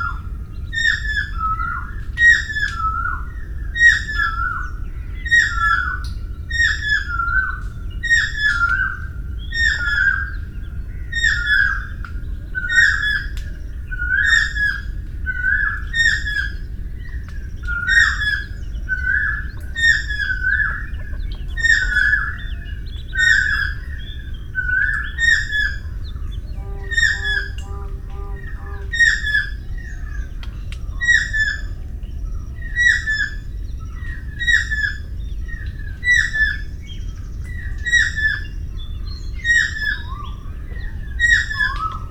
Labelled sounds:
Stork-billed Kingfisher (Pelargopsis capensis)
- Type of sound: call